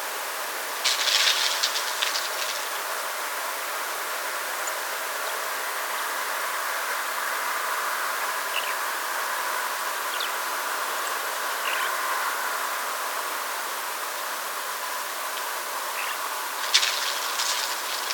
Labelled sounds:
Eurasian Skylark (Alauda arvensis)
- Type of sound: nocturnal flight call